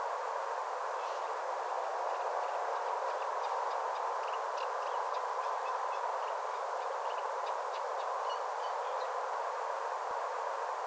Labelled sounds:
Eurasian Reed Warbler (Acrocephalus scirpaceus)
- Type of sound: nocturnal flight call, song
- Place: Savigny-sur-Orge, Essonne, Île-de-France, France
- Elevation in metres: 90
- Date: 2018-05-08 01:36